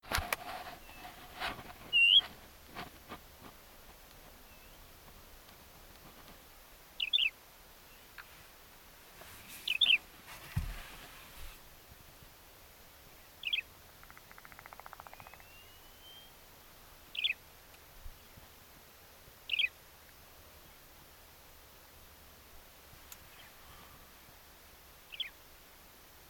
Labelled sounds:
Eastern Clapper Lark (Mirafra fasciolata)
- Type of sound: call
- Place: Driefontein, Smithfield, Free State, South Africa
- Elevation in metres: 1500
- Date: 2018-08-17 08:30
- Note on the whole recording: Bird giving call notes from ground